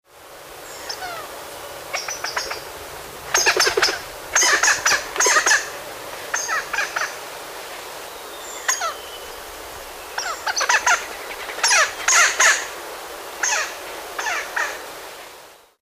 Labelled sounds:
Powerful Woodpecker (Campephilus pollens)
- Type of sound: call, flight call
- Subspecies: pollens
- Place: Pichincha: Tandayapa ridge 3 km SSW Tandayapa, Ecuador
- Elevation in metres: 2250
- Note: Moore et al. 2013: Bird Sounds of Ecuador DVD First female then male